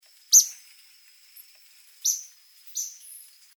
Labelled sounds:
Ornate Flycatcher (Myiotriccus ornatus)
- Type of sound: call
- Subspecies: ornatus
- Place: RNA Arrierito Anioqueño, Colombia
- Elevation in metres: 1600
- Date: 2013-03-18